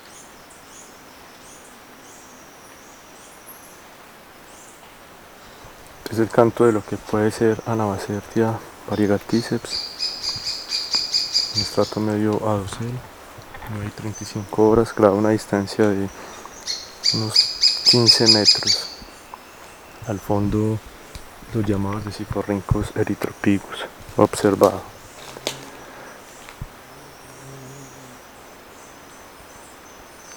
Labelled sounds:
Uniform Treehunter (Thripadectes ignobilis)
- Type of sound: song